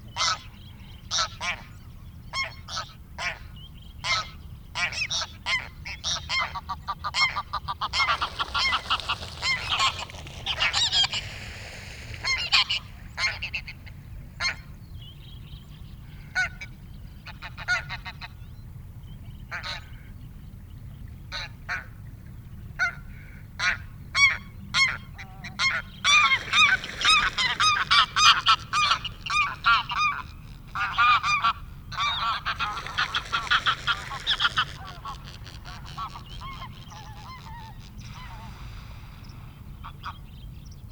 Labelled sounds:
Greylag Goose (Anser anser)